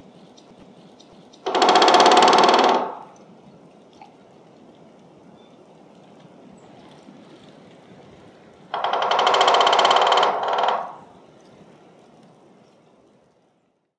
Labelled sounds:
White-backed Woodpecker (Dendrocopos leucotos)
- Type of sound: drumming